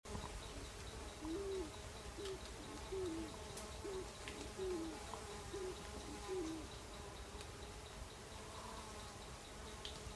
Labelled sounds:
Scaled Pigeon (Patagioenas speciosa)
- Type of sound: song
- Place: Sector El Zarza, Cordillera del Cóndor (Zamora Chinchipe), Ecuador
- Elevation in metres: 1600
- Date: 2012-11-11 10:45